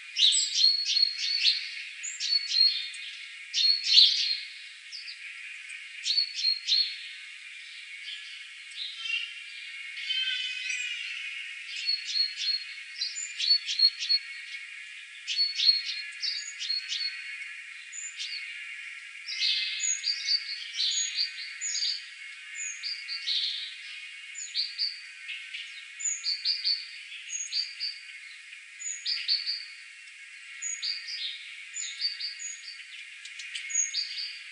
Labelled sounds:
Great Tit (Parus major)
- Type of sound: call